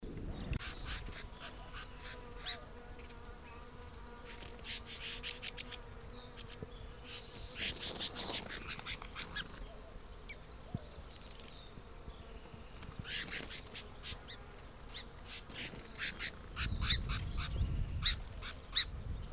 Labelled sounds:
Song Sparrow (Melospiza melodia)
- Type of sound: call, song
- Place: Mision San Fernando, Mexico
- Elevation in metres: 400
- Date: 2006-05-07
- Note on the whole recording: two Songs Sparrows in knock-down, drag-out fight, 1st cut, much mic handling noise (I was probably busy watching with binoculars!)